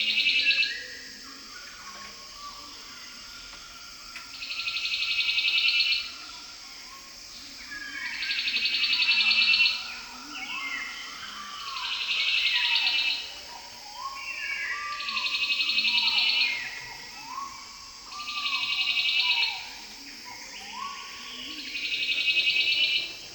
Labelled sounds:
Frilled Monarch (Arses telescopthalmus)
- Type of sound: song